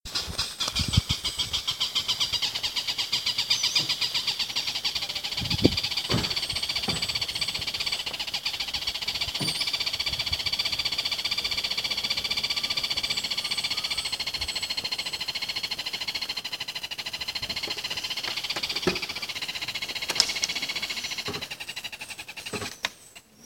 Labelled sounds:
Rufous Hornero (Furnarius rufus)
- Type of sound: begging call
- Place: Setor Samambaia, mata seca, perto da UFG-Agronomia, Goiânia-Goiás, Brazil
- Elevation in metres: 750
- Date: 2016-01-04 19:00
- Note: Macho e femea dentro de um ninho em construcão - ( forno de barro) Mata Fechada e seca